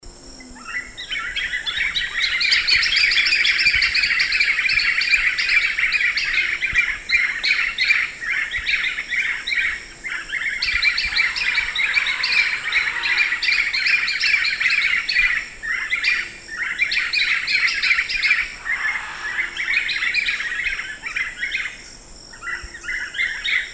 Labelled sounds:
White-fronted Nunbird (Monasa morphoeus)
- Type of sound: call, song
- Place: Itaituba, Para, Brazil
- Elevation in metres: 110
- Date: 2013-02-01 08:00